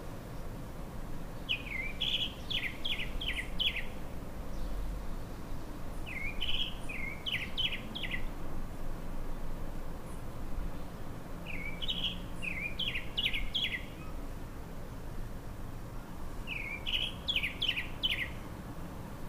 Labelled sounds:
Tropical Mockingbird (Mimus gilvus)
- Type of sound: song